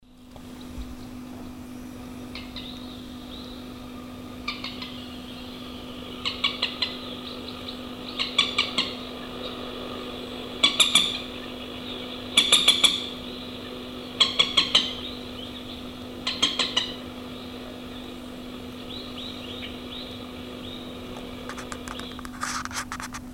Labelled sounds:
Common Moorhen (Gallinula chloropus)
- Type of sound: alarm call
- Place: Duiwe Rivier, Wilderness, Southern Cape, South Africa
- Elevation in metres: 5
- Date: 2011-07-06